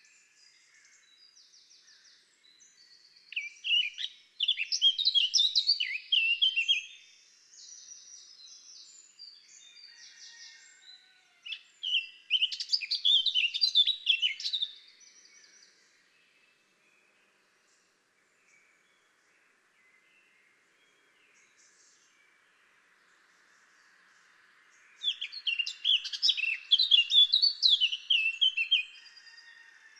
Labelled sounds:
Eurasian Blackcap (Sylvia atricapilla)
- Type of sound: song